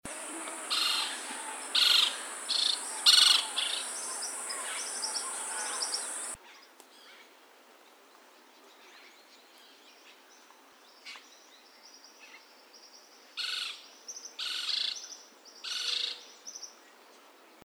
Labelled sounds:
Red-crowned Woodpecker (Melanerpes rubricapillus)
- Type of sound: song
- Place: Hato Pinero, Cojedes, Venezuela
- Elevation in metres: 70
- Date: 2008-01-25 12:50
- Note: Duet between two (unseen) birds in trees lining the drive in to the hacienda